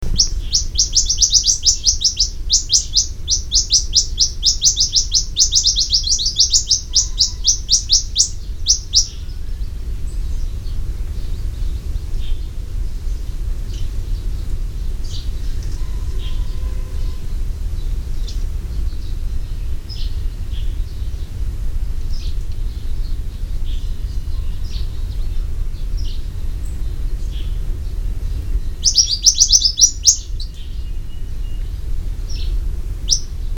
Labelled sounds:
Chinese Leaf Warbler (Phylloscopus yunnanensis)
- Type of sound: call?
- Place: Happy Island, Hebei, China
- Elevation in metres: 10